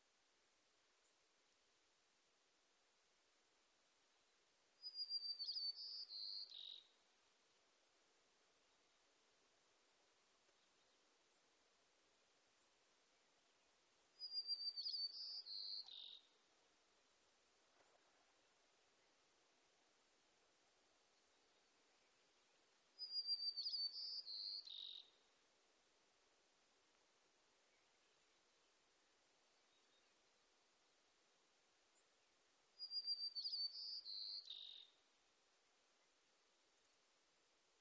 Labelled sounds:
White-crowned Sparrow (Zonotrichia leucophrys)
- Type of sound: song